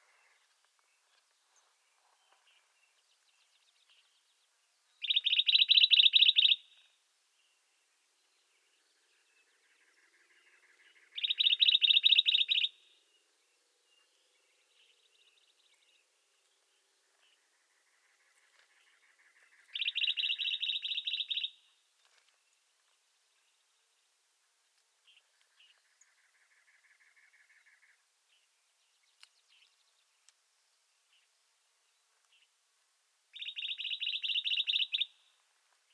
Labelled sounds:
Juniper Titmouse (Baeolophus ridgwayi)